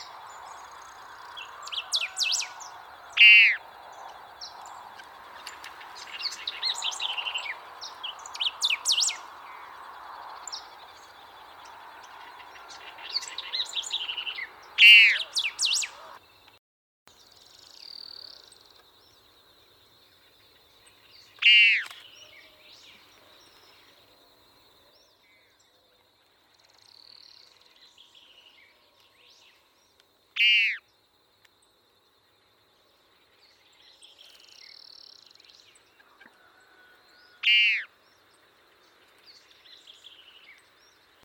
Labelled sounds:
Suiriri Flycatcher (Suiriri suiriri)